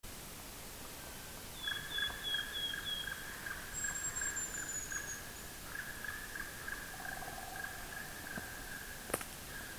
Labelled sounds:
Hazel Grouse (Tetrastes bonasia)
- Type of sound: call
- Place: Kilemarskiy rayon, Respublika Mariy El, Russian Federation
- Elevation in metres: 90
- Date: 2016-04-02 07:00